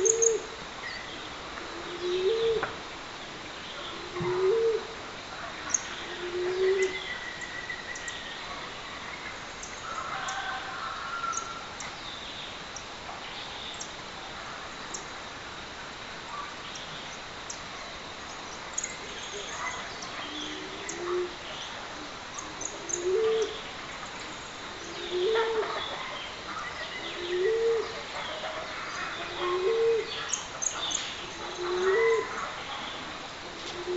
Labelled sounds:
Malagasy Turtle Dove (Nesoenas picturatus)
- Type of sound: song